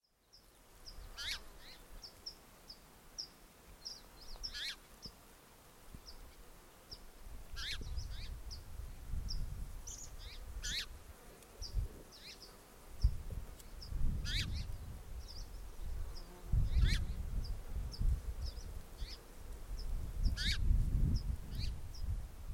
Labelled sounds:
Red-mantled Rosefinch (Carpodacus rhodochlamys)
- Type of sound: call
- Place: Almaty, Karasay District, Almaty Province, Kazakhstan
- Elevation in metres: 2800
- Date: 2017-06-26 13:00
- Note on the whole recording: Calls from female-type bird (ie adult female or juvenile) feeding in close, low willow on grassy meadow at bottom of juniper slope. Another bird further up slope, calling but barely audible in this recording